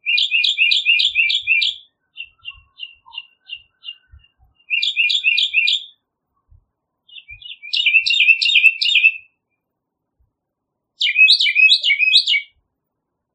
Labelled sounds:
Northern Mockingbird (Mimus polyglottos)
- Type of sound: call